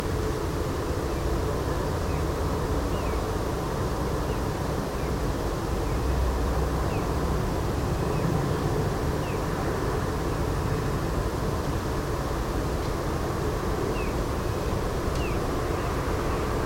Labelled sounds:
Ruddy Turnstone (Arenaria interpres)
- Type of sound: nocturnal flight call
- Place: Wendlohstraße (near Hamburg), Hamburg, Germany
- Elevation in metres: 10
- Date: 2020-09-02 00:12
- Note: Seemingly this species